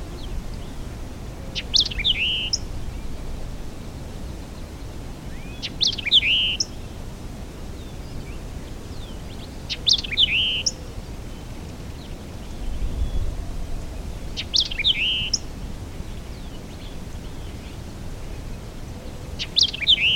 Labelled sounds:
White-eyed Vireo (Vireo griseus)
- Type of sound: song